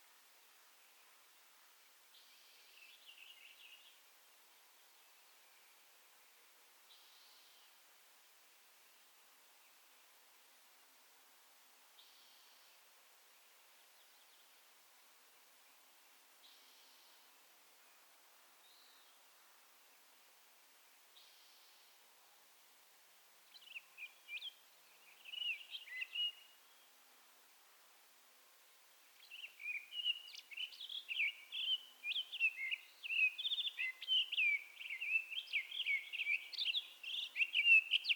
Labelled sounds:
Townsend's Solitaire (Myadestes townsendi)
- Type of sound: song